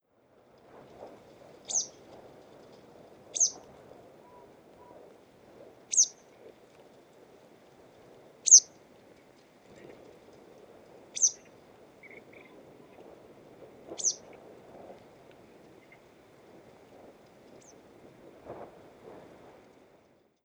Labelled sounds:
Eastern Yellow Wagtail (Motacilla tschutschensis)
- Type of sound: flight call
- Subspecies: tschutschensis
- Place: Muraviovka Park, Russian Federation
- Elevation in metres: 120
- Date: 2016-05-22 16:33